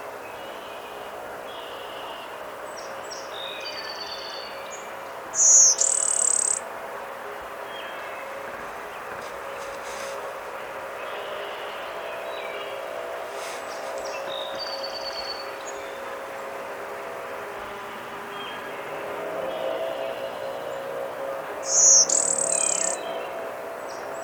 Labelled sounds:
Blue-winged Warbler (Vermivora cyanoptera)
- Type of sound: song